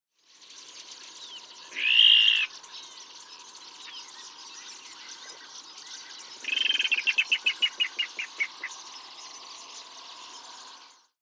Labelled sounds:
African Rail (Rallus caerulescens)
- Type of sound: call
- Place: Elandsbaai area, Western Cape, South Africa
- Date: 2017-09-24 10:00
- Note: Call and long call